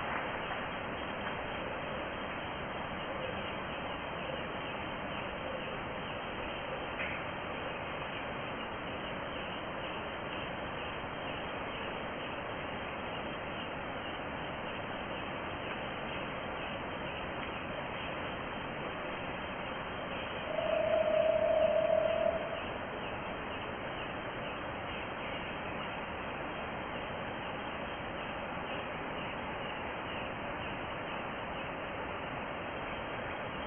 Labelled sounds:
Yellow-spotted Barbet (Buccanodon duchaillui)
- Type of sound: call